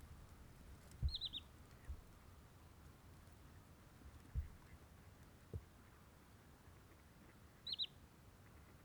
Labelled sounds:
Wood Sandpiper (Tringa glareola)
- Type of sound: call
- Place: Gmina Rydzyna (near Dąbcze), leszczyński, wielkopolskie, Poland
- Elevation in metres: 90
- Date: 2019-08-18 04:50